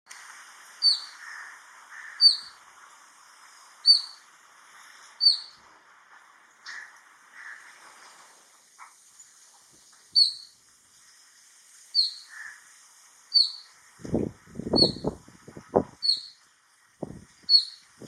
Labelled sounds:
Brown Rock Chat (Oenanthe fusca)
- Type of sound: call
- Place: Rishikesh, Uttarakhand, India
- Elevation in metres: 500
- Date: 2018-11-12 06:43